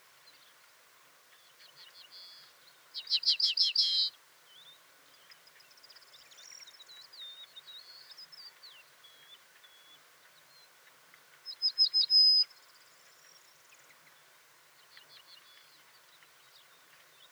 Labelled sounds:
Cretzschmar's Bunting (Emberiza caesia)
- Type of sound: song